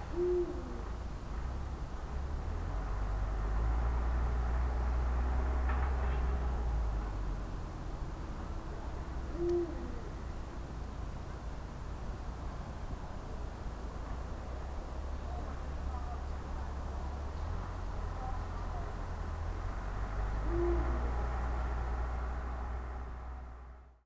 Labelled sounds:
Eurasian Eagle-Owl (Bubo bubo)
- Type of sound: song